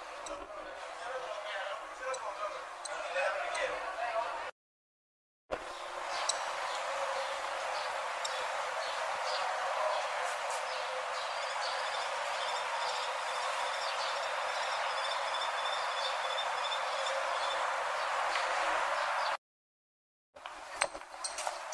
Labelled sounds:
Common Kestrel (Falco tinnunculus)